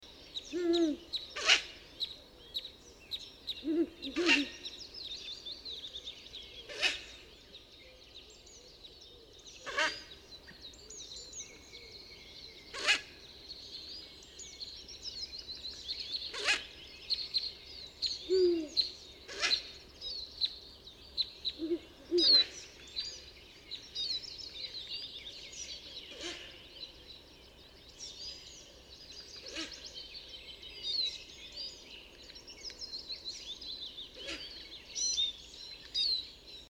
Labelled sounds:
Ural Owl (Strix uralensis)
- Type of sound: alarm call, begging call, call, duet, hatchling or nestling
- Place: Edsta, Hudiksvall County, Gävleborgs län, Sweden
- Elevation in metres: 60
- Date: 2021-05-19 05:58